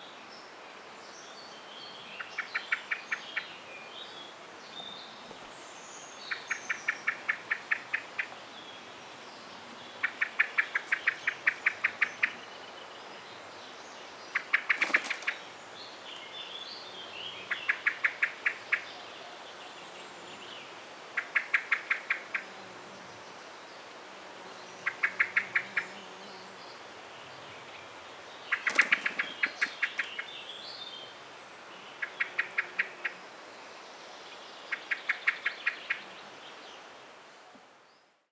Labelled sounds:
Common Blackbird (Turdus merula)